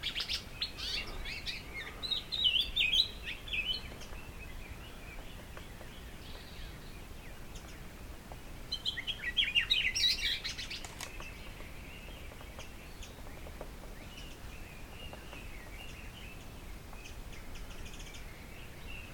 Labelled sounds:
Akiapolaau (Hemignathus wilsoni)
- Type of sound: drumming, song
- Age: adult
- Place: Hilo, Hawaii County, Hawaii, United States
- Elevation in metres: 2000
- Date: 2022-06-24 06:00
- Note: Song followed by drumming on Koa, cut halfway through recording. Camera shutter in background